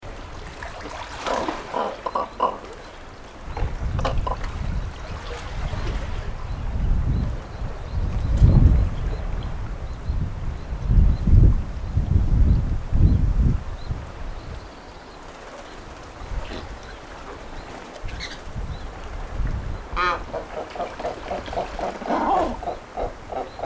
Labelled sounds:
Rock Shag (Leucocarbo magellanicus)
- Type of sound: call
- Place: Carcass Island, Falkland Islands, United Kingdom
- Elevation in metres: 10
- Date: 2015-12-21 11:00